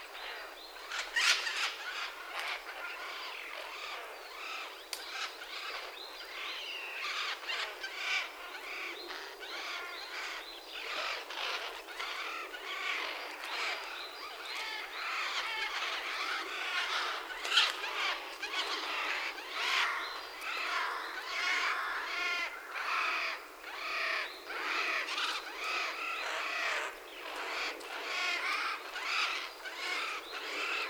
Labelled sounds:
Eurasian Jay (Garrulus glandarius)
- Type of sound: call